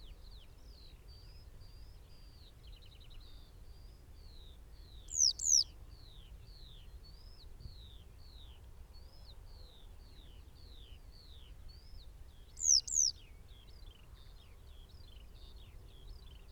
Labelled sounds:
Western Yellow Wagtail (Motacilla flava)